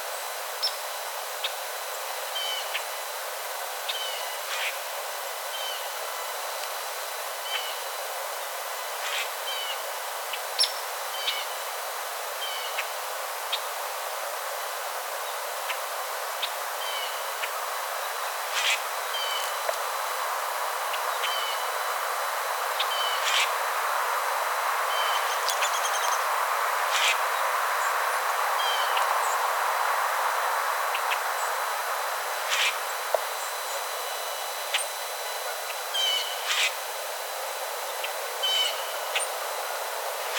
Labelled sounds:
Common Grackle (Quiscalus quiscula)
- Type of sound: song